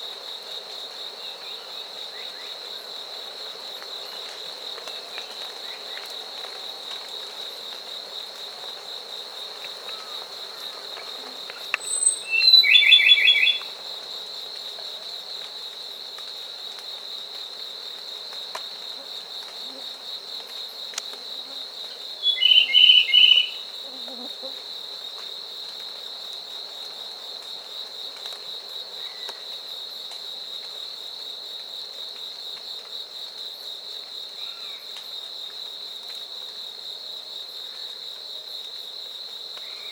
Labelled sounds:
Ryukyu Robin (Larvivora komadori)
- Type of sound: song